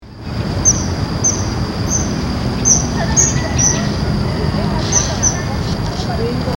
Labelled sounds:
Common Kingfisher (Alcedo atthis)
- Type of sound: flight call
- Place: Quezon City, Metro Manila, Philippines
- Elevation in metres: 50
- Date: 2015-01-30 16:47
- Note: The bird was giving off the call while traversing a lagoon